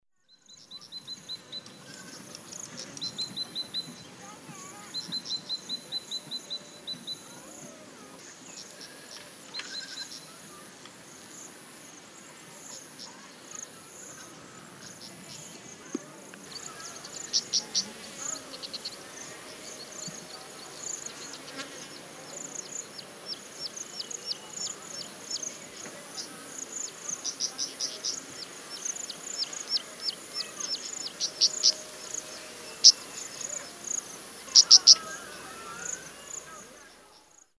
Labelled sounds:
Plain Prinia (Prinia inornata)
- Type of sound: aberrant, call
- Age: nestling
- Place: Wakema (near Ka Ka Taik), Myaungmya, Ayeyarwady, Myanmar
- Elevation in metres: 8
- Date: 2019-11-20 17:18
- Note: Prinia was seen perching and going into the nest for feeding